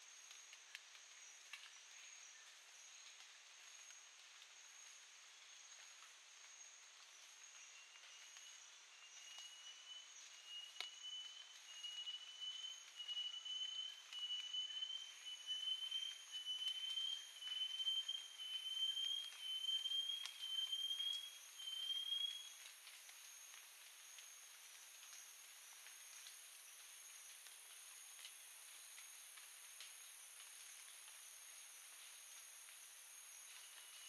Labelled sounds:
Banded Antbird (Dichrozona cincta)
- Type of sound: song